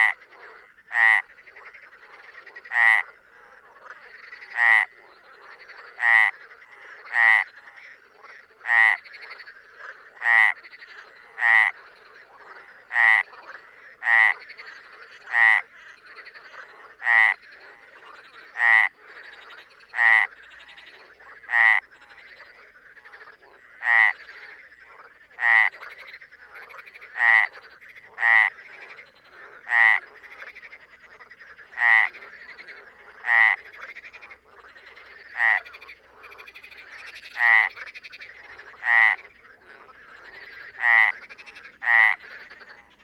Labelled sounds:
Mediterranean Tree Frog (Hyla meridionalis)
- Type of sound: advertisement call